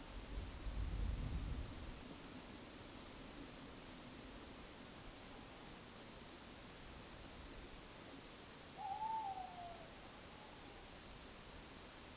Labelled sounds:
Tawny Owl (Strix aluco)